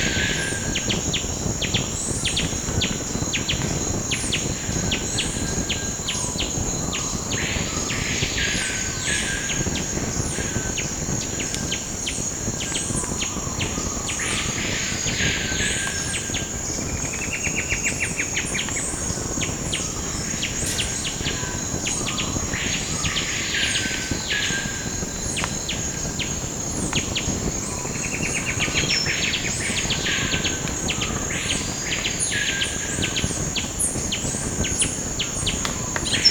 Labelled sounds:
Ancient Antwren (Herpsilochmus gentryi)
- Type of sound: song